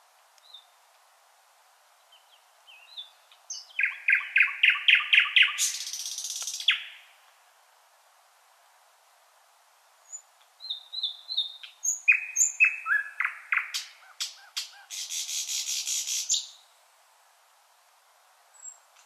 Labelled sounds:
Thrush Nightingale (Luscinia luscinia)
- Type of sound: song